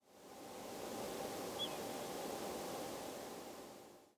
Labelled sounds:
Little Ringed Plover (Charadrius dubius)
- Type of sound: nocturnal flight call
- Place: Tarnos, Landes, Nouvelle-Aquitaine, France
- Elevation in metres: 40
- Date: 2020-07-11 03:25